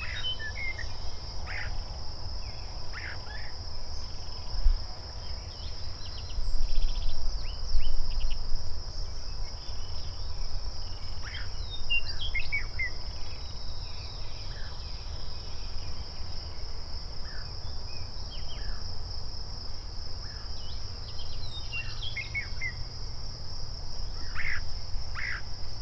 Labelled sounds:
Red-headed Woodpecker (Melanerpes erythrocephalus)
- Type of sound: call